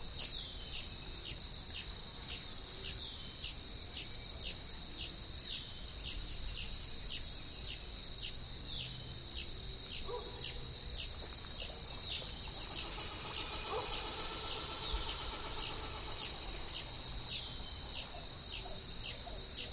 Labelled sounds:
Lesser Violetear (Colibri cyanotus)
- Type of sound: song
- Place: Tena, Laguna de pedro palo, Cundinamarca, Colombia
- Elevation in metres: 2000
- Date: 2005-08-22 6:55